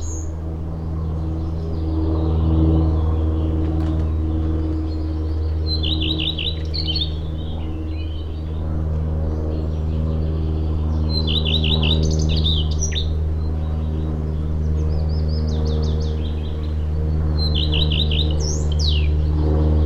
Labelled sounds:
Common Redstart (Phoenicurus phoenicurus)
- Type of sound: song